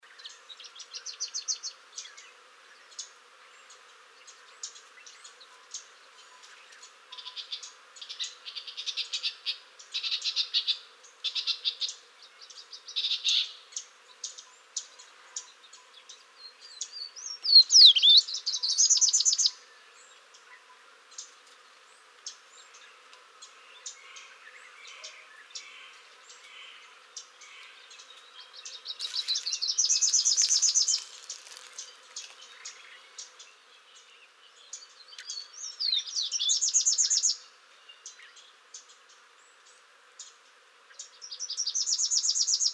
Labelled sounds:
Rufous-capped Warbler (Basileuterus rufifrons)
- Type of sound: song
- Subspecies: caudatus
- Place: Arroyo La Aduana, Álamos, Sonora, Mexico
- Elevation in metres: 600
- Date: 2016-03-25 09:03